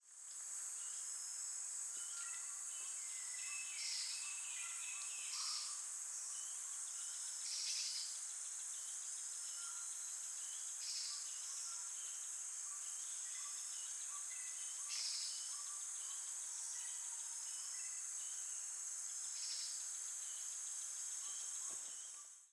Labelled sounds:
Grey-breasted Spiderhunter (Arachnothera modesta)
- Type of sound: call
- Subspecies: modesta
- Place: Mersing (near Kahang), Johor, Malaysia
- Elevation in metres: 260
- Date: 2022-07-31 10:00